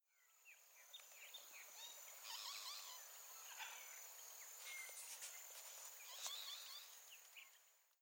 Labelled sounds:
Boat-billed Flycatcher (Megarynchus pitangua)
- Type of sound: call
- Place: Barba Azul Nature Reserve, Beni, Bolivia
- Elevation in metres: 150
- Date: 2016-09-06 17:00